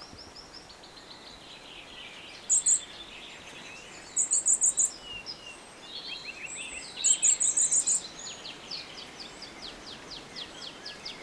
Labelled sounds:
Goldcrest (Regulus regulus)